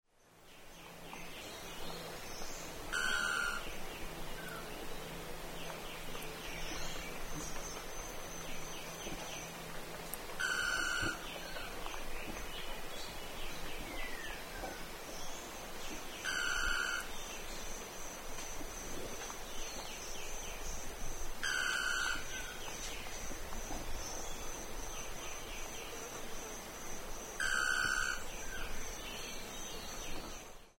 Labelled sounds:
Northern Bentbill (Oncostoma cinereigulare)
- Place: los tarrales, Guatemala
- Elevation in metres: 800
- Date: 2011-04-19 08:00